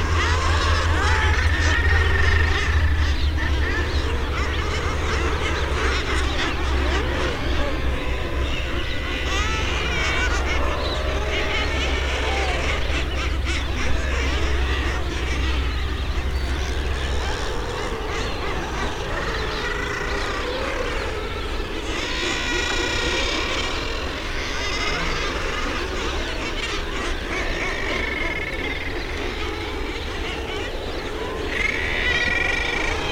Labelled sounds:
Common Murre (Uria aalge)
- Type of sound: call